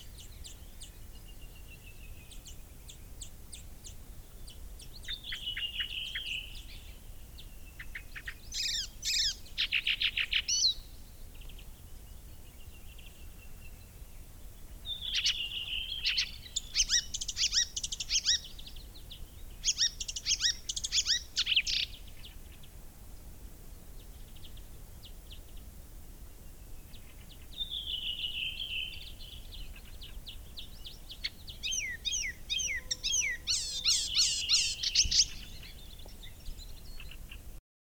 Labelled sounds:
Icterine Warbler (Hippolais icterina)
- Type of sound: song